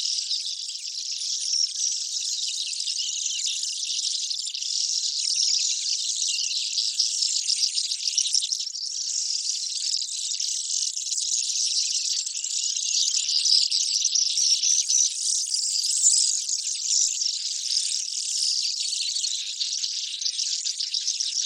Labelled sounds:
Brewer's Sparrow (Spizella breweri)